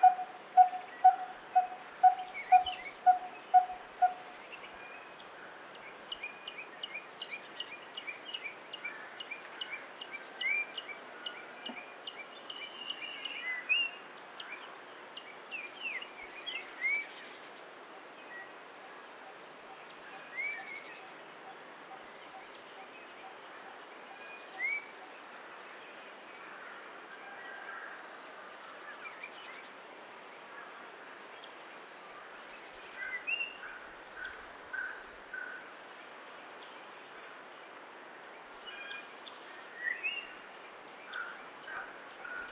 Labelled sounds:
Coppersmith Barbet (Psilopogon haemacephalus)
- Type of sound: song